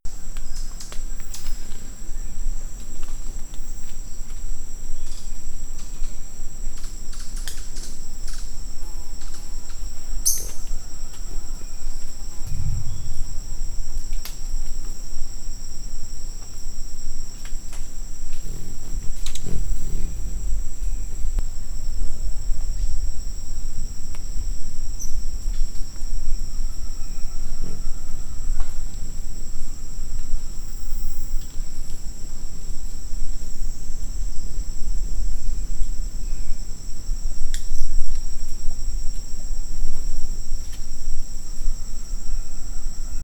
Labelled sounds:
Crowned Woodnymph (Thalurania colombica)
- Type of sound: song
- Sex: male
- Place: Rio Caña, Ngäbe-Buglé, Panama
- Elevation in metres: 0
- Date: 2018-09-29 09:12
- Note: Wing whirrs and a few notes